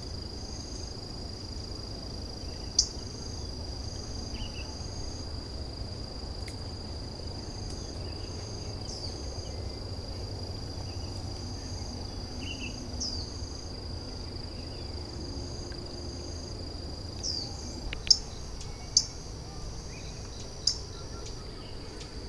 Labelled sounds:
Pallas's Grasshopper Warbler (Helopsaltes certhiola)
- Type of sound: call